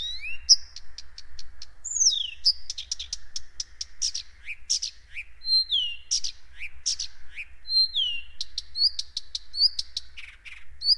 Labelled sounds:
Blyth's Reed Warbler (Acrocephalus dumetorum)